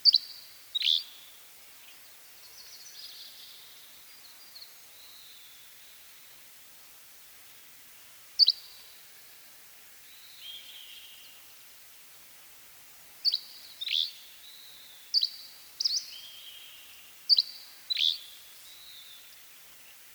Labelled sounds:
American Dusky Flycatcher (Empidonax oberholseri)
- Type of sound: song